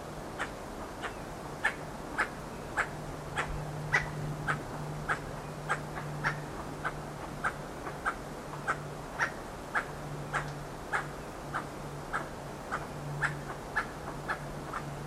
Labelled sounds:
White-throated Toucanet (Aulacorhynchus albivitta)
- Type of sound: song